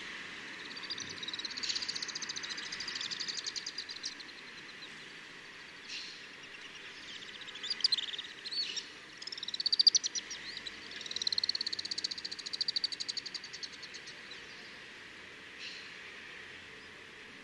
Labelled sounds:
Alpine Swift (Tachymarptis melba)
- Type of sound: flight call